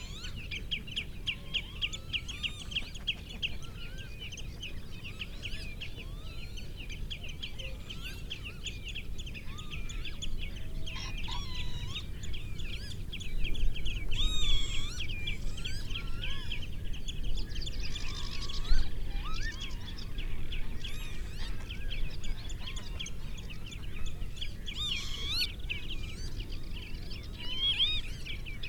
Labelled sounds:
Northern Lapwing (Vanellus vanellus)